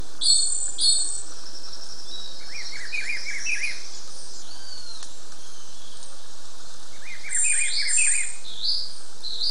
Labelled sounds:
Blacksmith Thrush (Turdus subalaris)
- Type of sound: song
- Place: Salete, Santa Catarina, Brazil
- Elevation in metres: 480
- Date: 2010-11-21 08:07